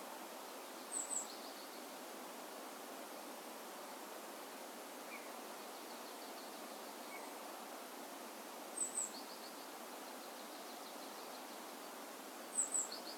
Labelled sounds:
Marsh Tit (Poecile palustris)